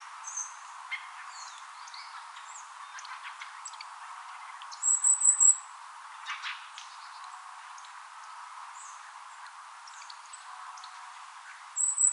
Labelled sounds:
Fieldfare (Turdus pilaris)
- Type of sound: call, flight call
- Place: Siebentischwald, Augsburg, Bavarian Swabia, Bavaria, Germany
- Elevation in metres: 500
- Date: 2014-10-25 10:30
- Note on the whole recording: 'flock of 70(?) birds'...at 00:27, 00:37 is flight call --same birds as XC200065 - XC200066 - XC200067 - XC200068 - -- in mixed forest